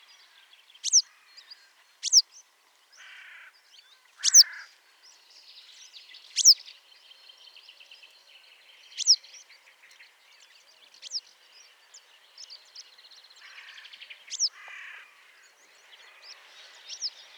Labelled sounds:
Western Yellow Wagtail (Motacilla flava)
- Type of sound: call, flight call
- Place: Rogliano, Haute-Corse, Corse, France
- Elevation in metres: 0
- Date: 2019-04-06 07:00